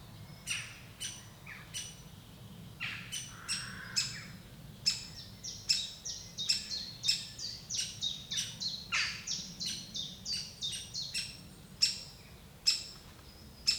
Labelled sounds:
Great Spotted Woodpecker (Dendrocopos major)